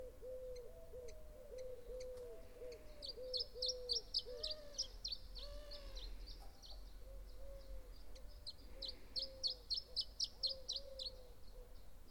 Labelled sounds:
Canary Islands Chiffchaff (Phylloscopus canariensis)
- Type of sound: song
- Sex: male
- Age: adult
- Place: Los Cristianos, Santa Cruz de Tenerife, Canary Islands, Spain
- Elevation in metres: 0
- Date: 2022-03-21 07:30